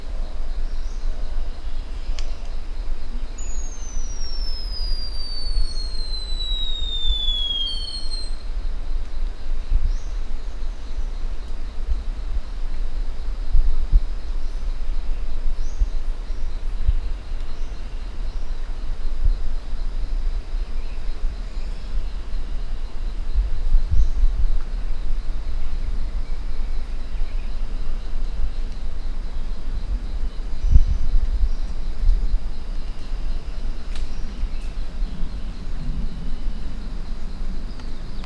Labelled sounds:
Sharpbill (Oxyruncus cristatus)
- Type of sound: song
- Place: Macarani, Bahia, Brazil
- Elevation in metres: 320
- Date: 2016-09-21 12:00